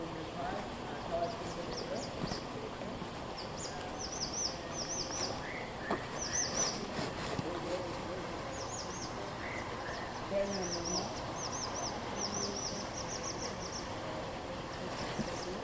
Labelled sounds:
Grey-chinned Minivet (Pericrocotus solaris)
- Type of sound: call
- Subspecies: griseogularis
- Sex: male
- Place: Dasyueshan Forest Reserve, Taiwan
- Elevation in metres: 2200
- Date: 2020-02-05 09:00